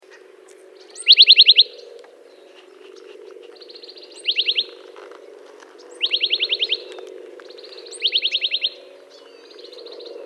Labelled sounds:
Oak Titmouse (Baeolophus inornatus)
- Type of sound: song
- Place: Deer Creek Hills, Sacramento County, California, United States
- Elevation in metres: 60
- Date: 2023-04-04 10:18